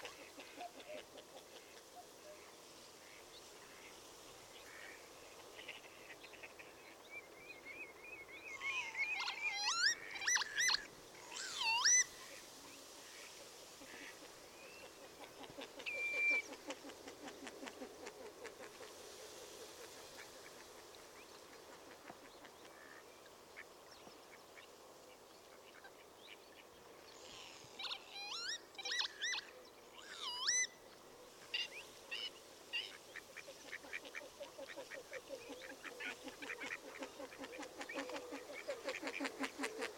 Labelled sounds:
Northern Lapwing (Vanellus vanellus)
- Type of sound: song